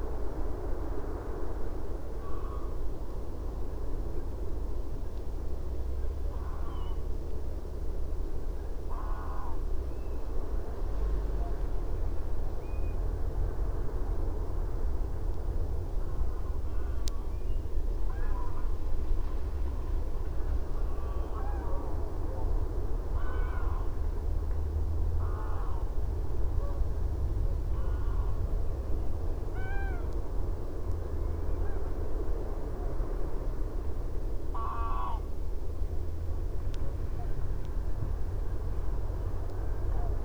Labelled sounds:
Greylag Goose (Anser anser)
- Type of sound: call